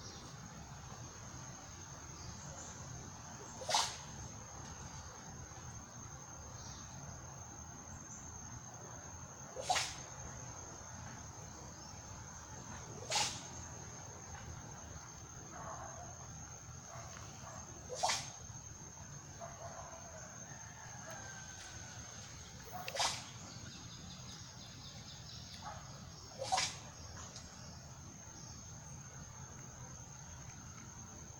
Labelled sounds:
Chestnut-headed Oropendola (Psarocolius wagleri)
- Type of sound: call